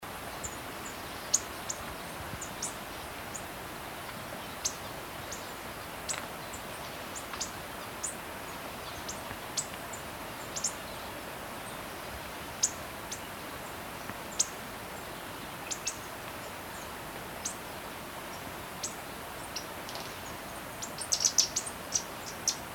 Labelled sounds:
Grey-hooded Bush Tanager (Cnemoscopus rubrirostris)
- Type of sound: call
- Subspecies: rubrirostris
- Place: Zamora-Chinchipe: camp on Ventanilla-Christopher Parson trail, Reserva Tapichalaca, Ecuador
- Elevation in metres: 2650
- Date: 2005-09-09 07:15